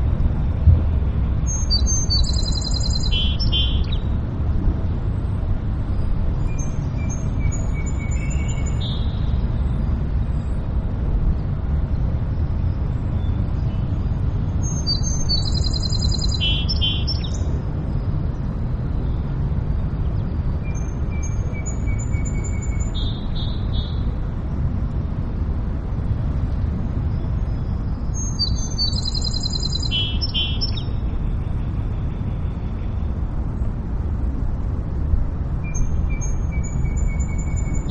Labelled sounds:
Song Sparrow (Melospiza melodia)
- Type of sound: song